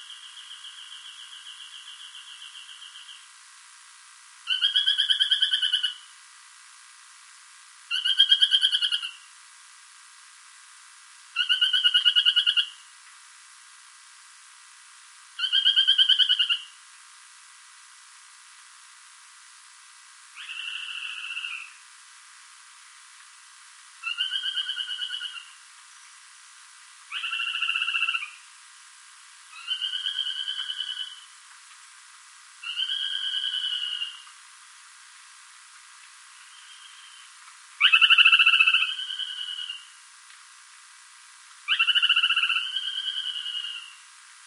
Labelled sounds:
Narino Tapaculo (Scytalopus vicinior)